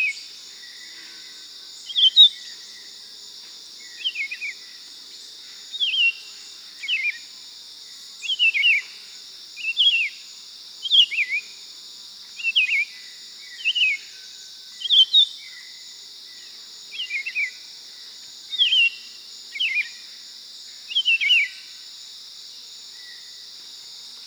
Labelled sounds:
Buff-throated Saltator (Saltator maximus)
- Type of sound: song